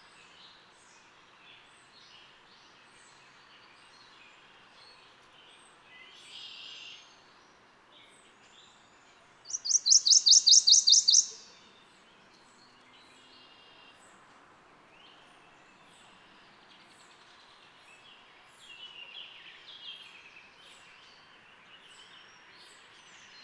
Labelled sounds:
Prothonotary Warbler (Protonotaria citrea)